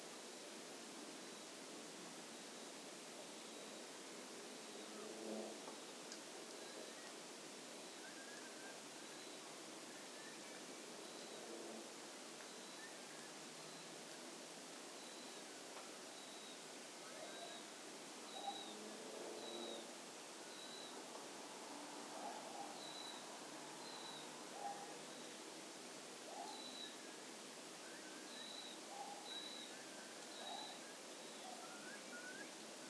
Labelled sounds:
Dunlin (Calidris alpina)
- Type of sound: call, flight call, nocturnal flight call
- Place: Knott End-on-Sea, Fylde, Lancashire, England, United Kingdom
- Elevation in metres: 0
- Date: 2019-08-23 21:18